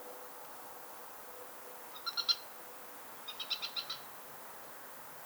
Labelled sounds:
Common Moorhen (Gallinula chloropus)
- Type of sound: nocturnal flight call
- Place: Arrondissement Brugge (near Brugge), West-Vlaanderen, Vlaams Gewest, Belgium
- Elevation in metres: 10
- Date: 2024-04-13 21:00